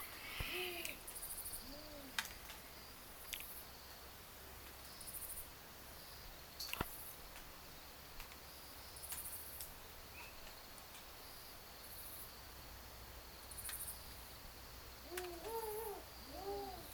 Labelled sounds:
Spotted Eagle-Owl (Bubo africanus)
- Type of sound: call